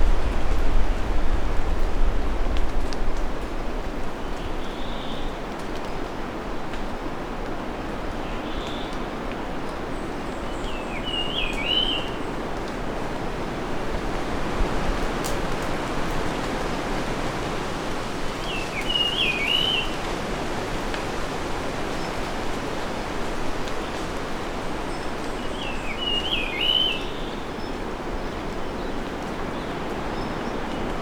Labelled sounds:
Forest Rock Thrush (Monticola sharpei)
- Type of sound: song